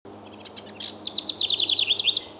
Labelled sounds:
House Wren (Troglodytes aedon)
- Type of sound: song
- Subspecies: parkmanii
- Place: Lundbreck Falls, AB, Canada
- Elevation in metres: 1300
- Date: 2012-05-19 09:00